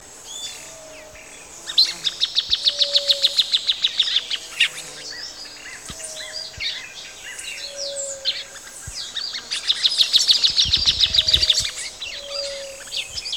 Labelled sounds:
Plain Thornbird (Phacellodomus inornatus)
- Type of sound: song
- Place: Caño Colorado, Monagas, Venezuela
- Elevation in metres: 0
- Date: 1994-02-02
- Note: ID certainty 100%. (Archiv. tape 4 side B track 45 seq. B)